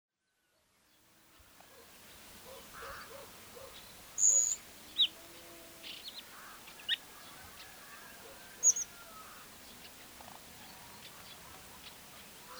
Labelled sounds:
Bluethroat (Luscinia svecica)
- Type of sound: song
- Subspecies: pallidogularis
- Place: Korgalzhyn, Akmola, Kazakhstan
- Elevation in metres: 320
- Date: 2013-05-01 07:00